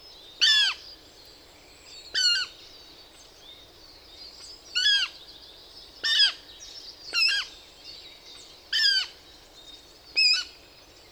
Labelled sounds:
Water Rail (Rallus aquaticus)
- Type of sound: call